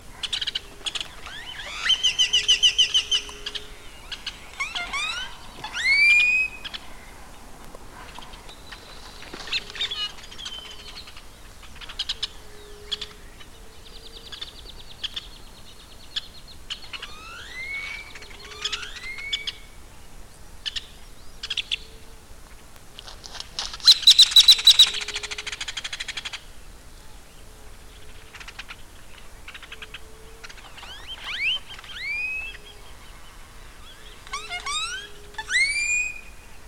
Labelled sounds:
Great-tailed Grackle (Quiscalus mexicanus)
- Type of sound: song